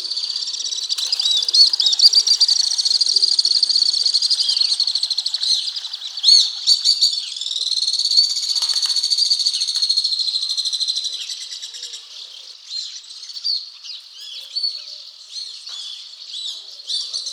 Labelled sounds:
Alpine Swift (Tachymarptis melba)